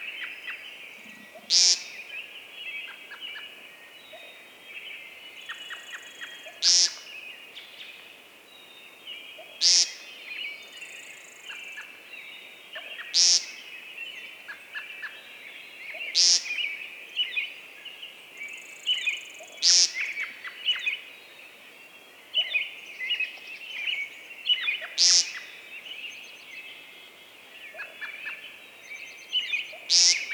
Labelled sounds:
American Woodcock (Scolopax minor)